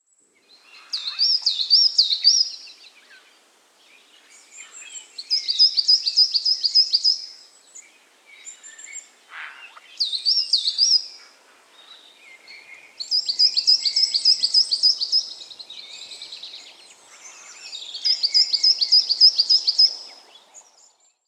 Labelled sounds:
Coal Tit (Periparus ater)
- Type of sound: song
- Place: Serranía de Ronda (near Parauta), Málaga, Andalucía, Spain
- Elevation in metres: 1200
- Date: 2016-03-20 08:00